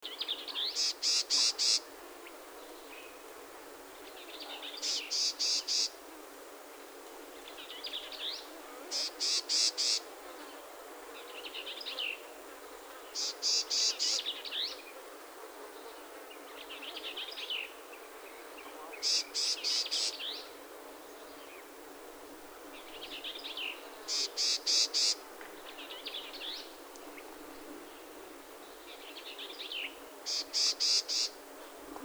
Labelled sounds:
Black-tailed Gnatcatcher (Polioptila melanura)
- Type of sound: call
- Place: California Gulch, Arizona, United States
- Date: 2009-05-06
- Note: Male bird in response to playback of Black-capped Gnatcatcher call